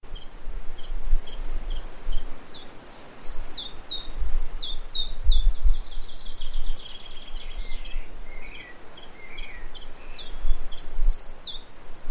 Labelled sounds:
Common Chiffchaff (Phylloscopus collybita)
- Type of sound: song
- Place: Plouzané, Finistère, Bretagne, France
- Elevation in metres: 50
- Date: 2017-05-27 15:00